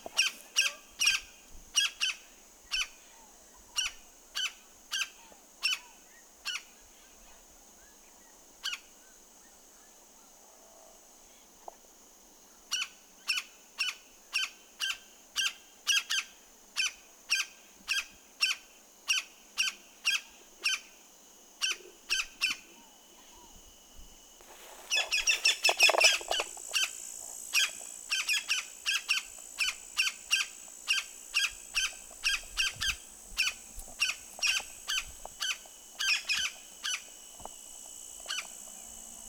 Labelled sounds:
Campo Flicker (Colaptes campestris)
- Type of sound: call